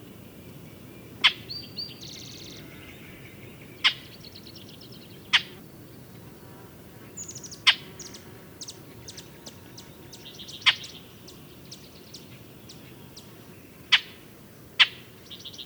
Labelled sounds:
Scott's Oriole (Icterus parisorum)